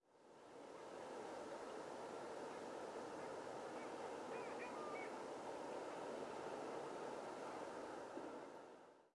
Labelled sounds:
Long-tailed Duck (Clangula hyemalis)
- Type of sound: nocturnal flight call
- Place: Landsort, Nynäshamn Municipality, Stockholms län, Sweden
- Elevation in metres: 10
- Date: 2022-04-19 21:30